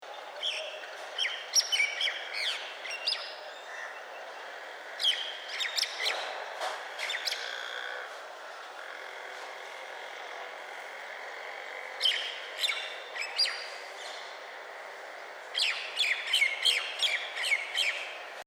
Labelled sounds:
Common Myna (Acridotheres tristis)
- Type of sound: call
- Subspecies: tristis
- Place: Pune, Pune, Maharashtra, India
- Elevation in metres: 550
- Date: 2011-01-18 10:07